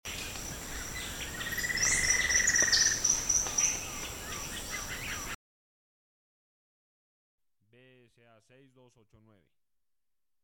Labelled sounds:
Spot-backed Antwren (Herpsilochmus dorsimaculatus)
- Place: PNN Chiribiquete, cunaré- Amú, Colombia
- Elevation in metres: 350
- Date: 2001-01-02